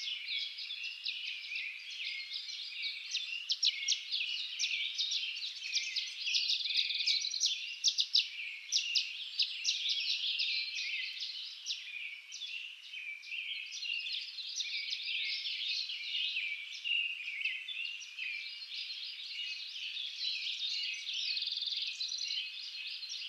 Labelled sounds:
Violet-green Swallow (Tachycineta thalassina)
- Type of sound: flight call